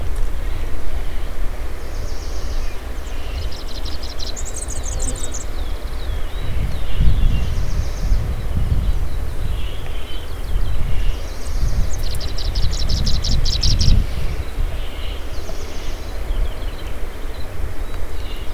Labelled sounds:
Greater Yellow Finch (Sicalis auriventris)
- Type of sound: song
- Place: Estancia La Ventana cerca del cerro Bonete, Argentina
- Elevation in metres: 550
- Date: 2021-12-01 15:00
- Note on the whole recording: Ventania Yellow-Finch (S. holmbergi: López-Lanus, 2017)